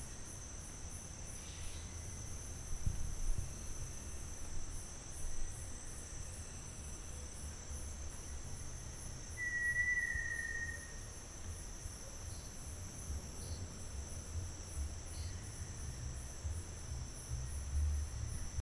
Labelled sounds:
Little Tinamou (Crypturellus soui)
- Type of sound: song